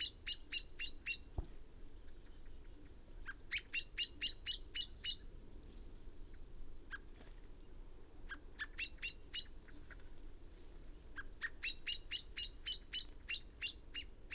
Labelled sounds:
Common Blackbird (Turdus merula)